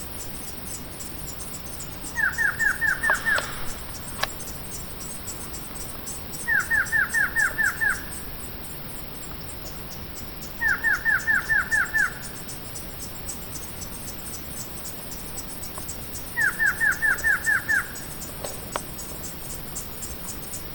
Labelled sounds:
Variable Antshrike (Thamnophilus caerulescens)
- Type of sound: song